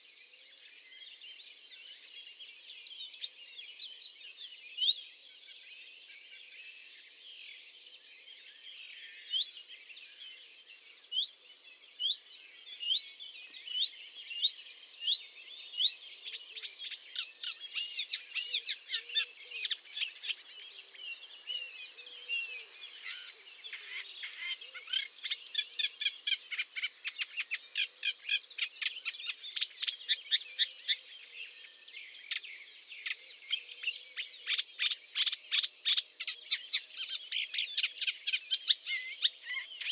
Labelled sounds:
Eurasian Reed Warbler (Acrocephalus scirpaceus)
- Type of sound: song